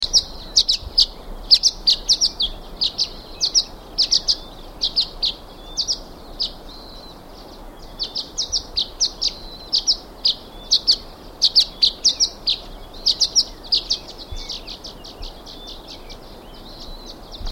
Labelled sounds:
Violet-green Swallow (Tachycineta thalassina)
- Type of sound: dawn song
- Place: Rocky Mountain National Park, CO, United States
- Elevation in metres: 2700
- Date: 2009-07-01 04:45
- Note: bird in flight in darkness